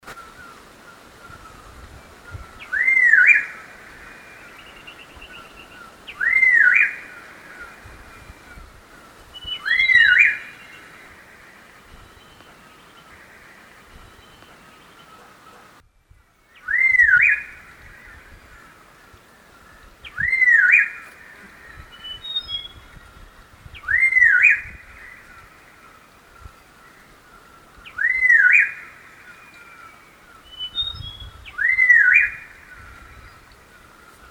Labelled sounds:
Assam Laughingthrush (Trochalopteron chrysopterum)
- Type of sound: song
- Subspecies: godwini
- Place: Khonoma Nature Conservation and Trangopan Sanctuary, Khonoma, Kohima, Nagaland, India
- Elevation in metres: 2000
- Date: 2017-04-18 12:00